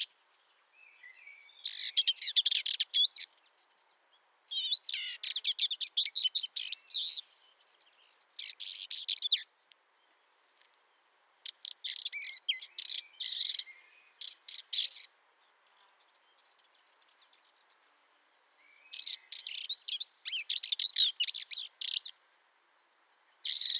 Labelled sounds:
Moltoni's Warbler (Curruca subalpina)